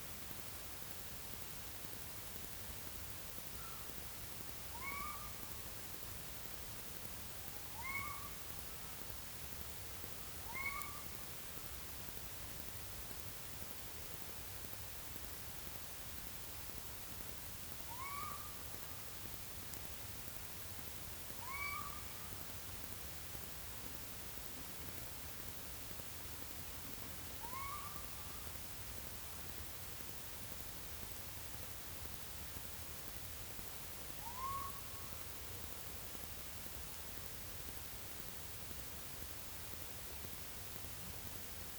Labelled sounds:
Little Owl (Athene noctua)
- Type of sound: call